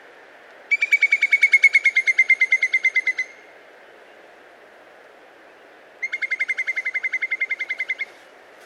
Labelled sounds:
Eurasian Whimbrel (Numenius phaeopus)
- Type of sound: flight call, song
- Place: Øvre Dividalen NP, Målselv, Troms, Norway
- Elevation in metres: 360
- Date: 2013-06-20 22:30
- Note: Singing in pine forest. Telinga stereo with small dish and H4n handheld